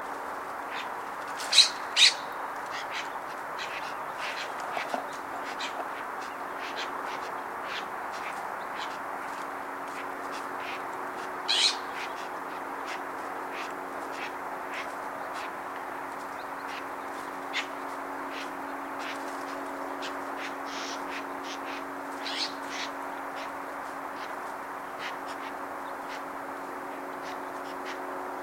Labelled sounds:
California Scrub Jay (Aphelocoma californica)
- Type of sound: call
- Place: Horsethief Canyon Park, San Dimas, Los Angeles County, California, United States
- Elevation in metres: 340
- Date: 2015-01-04 09:16
- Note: Mixture of calls from at least five western scrub-jays that appeared to be foraging for food in a low bush. Equipment: Olympus LS-10 with a Sennheiser MKE-400 short shotgun microphone. Modifications to the file: cropped